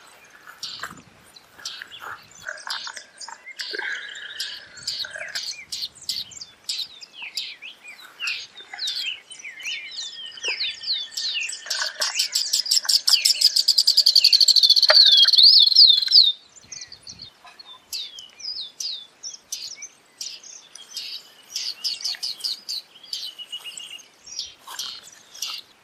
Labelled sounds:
Short-billed Canastero (Asthenes baeri)
- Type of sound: call, duet, song
- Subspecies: baeri
- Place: Parque Estadual do Esphinillo Barra do Quaraí, Brazil
- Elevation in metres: 70
- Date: 2021-11-03 9:39